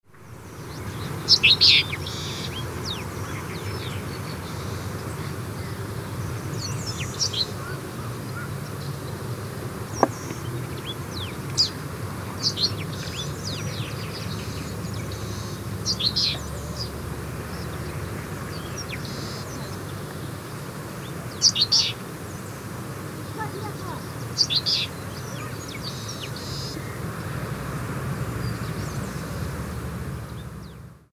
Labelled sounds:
Parrot-billed Seedeater (Sporophila peruviana)
- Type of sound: song
- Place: AM Ecuador Guayas: 3 km E Pacoa Beach
- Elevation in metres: 10
- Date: 2002-03-10